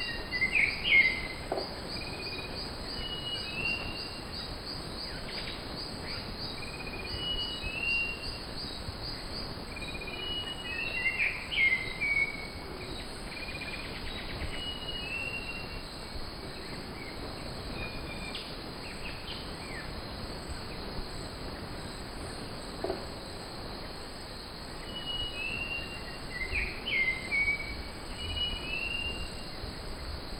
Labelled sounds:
Red-crowned Ant Tanager (Habia rubica)
- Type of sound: song